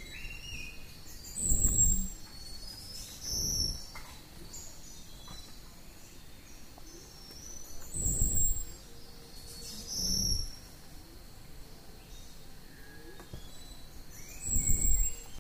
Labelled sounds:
Sulawesi Bush Warbler (Locustella castanea)
- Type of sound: song